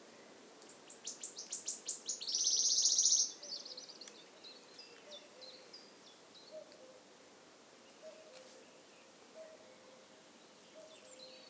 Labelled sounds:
Wood Warbler (Phylloscopus sibilatrix)
- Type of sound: song